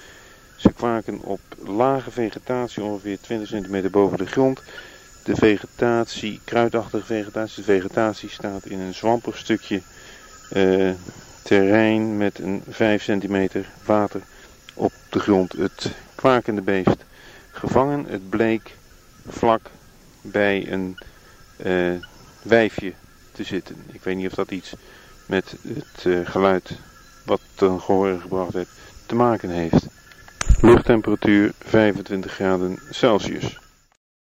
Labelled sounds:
Boana cinerascens